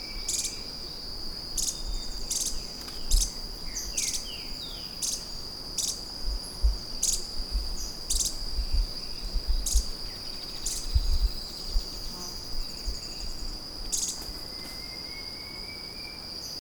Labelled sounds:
Olive Spinetail (Cranioleuca obsoleta)
- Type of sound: call
- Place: Cainguás, Misiones Province, Argentina
- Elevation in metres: 200
- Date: 2014-11-08 08:30
- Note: En borde de selva próximo a una picada, forrajeando en estrato medio y alto, en conglomerado de hojas y gajos, muy inquieto y activo. PP Cuña pirú. Selva Atlántica Interior